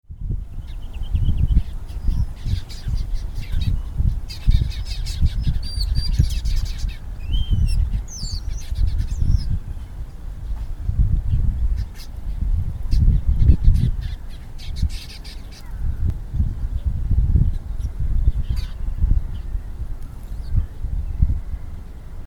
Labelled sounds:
Red-billed Quelea (Quelea quelea)
- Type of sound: call
- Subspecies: quelea
- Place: Technopôle, Dakar, Senegal
- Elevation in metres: 1
- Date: 2012-07-15 13:30
- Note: Calls near breeding site (small colony)